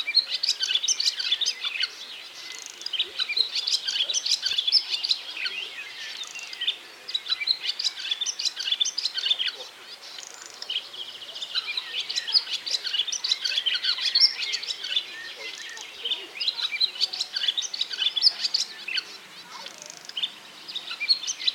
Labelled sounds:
Barn Swallow (Hirundo rustica)
- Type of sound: song